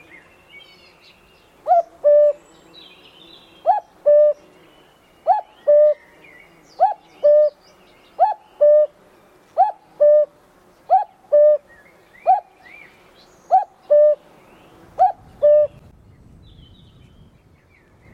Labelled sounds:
Common Cuckoo (Cuculus canorus)
- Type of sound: song
- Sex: male
- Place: Peninnis, St Mary's, Isles of Scilly, England, United Kingdom
- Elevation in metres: 20
- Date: 2013-05-19 14:41